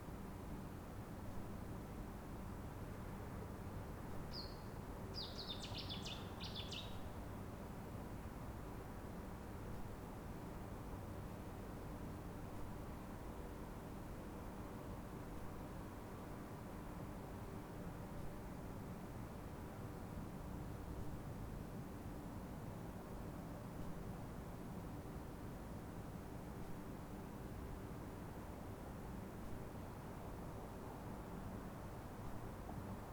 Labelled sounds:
Cetti's Warbler (Cettia cetti)
- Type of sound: song